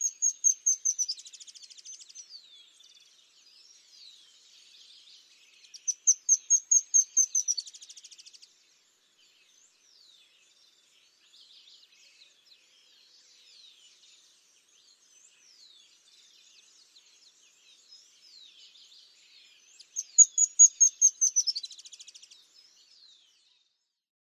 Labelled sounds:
Ash-browed Spinetail (Cranioleuca curtata)